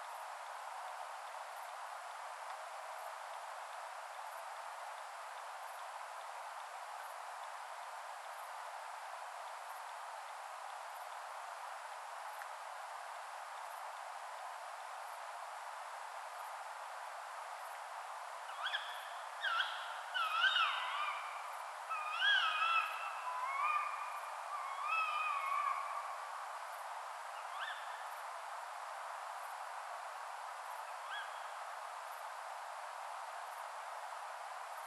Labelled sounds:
Tawny Owl (Strix aluco)
- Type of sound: call